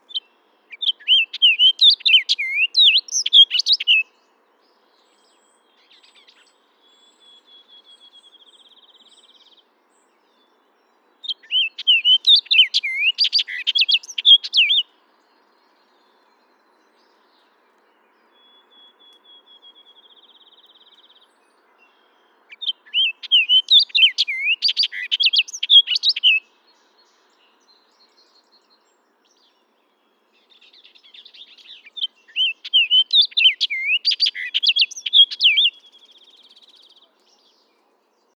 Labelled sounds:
Orchard Oriole (Icterus spurius)
- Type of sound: song